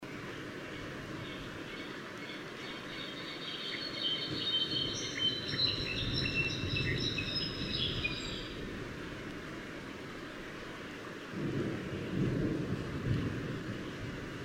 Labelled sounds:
Brown-backed Solitaire (Myadestes occidentalis)
- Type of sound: song
- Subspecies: oberholseri
- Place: Campamento El Triunfo, Chiapas, Mexico
- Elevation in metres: 1900
- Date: 2015-03-24 15:41
- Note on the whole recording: singing during thunderstorm--nice backdrop